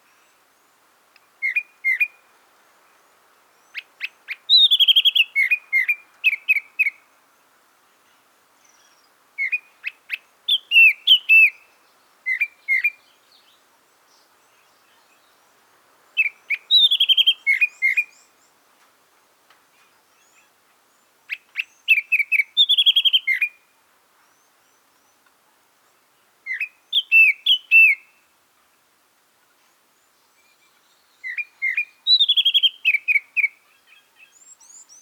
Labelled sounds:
White-throated Robin-Chat (Cossypha humeralis)
- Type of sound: song